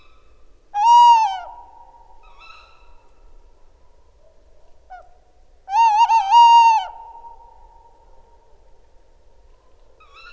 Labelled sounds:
Tawny Owl (Strix aluco)